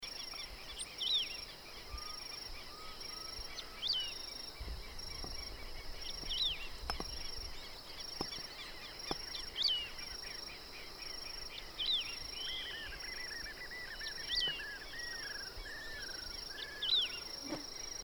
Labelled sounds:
Wedge-tailed Grass Finch (Emberizoides herbicola)
- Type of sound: song
- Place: Faz. Verde Mar, Ribas do Rio Pardo, Mato Grosso do Sul, Brazil
- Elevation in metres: 380
- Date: 2012-09-14 08:00
- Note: FNJV 29492 - Casa da Floresta